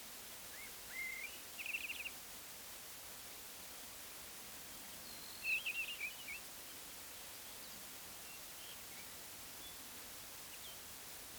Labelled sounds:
Mistle Thrush (Turdus viscivorus)
- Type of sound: song